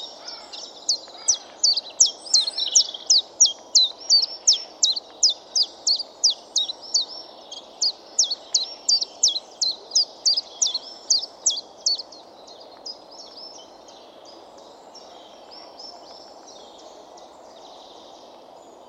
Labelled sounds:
Common Chiffchaff (Phylloscopus collybita)
- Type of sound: song